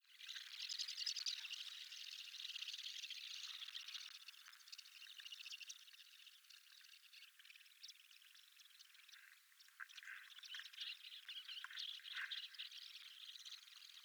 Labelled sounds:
Raimondi's Yellow Finch (Sicalis raimondii)
- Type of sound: song
- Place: Valle de Camarones - Campos de Alfalfa, Chile
- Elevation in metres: 200
- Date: 2016-10-25 13:00